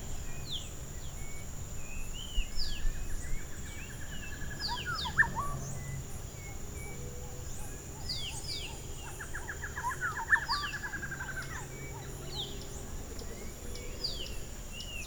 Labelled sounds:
Black-bellied Wren (Pheugopedius fasciatoventris)
- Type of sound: song